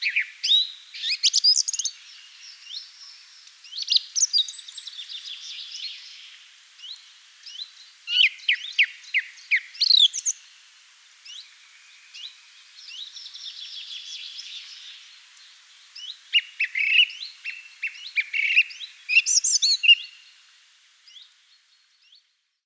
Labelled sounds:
Song Thrush (Turdus philomelos)
- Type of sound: song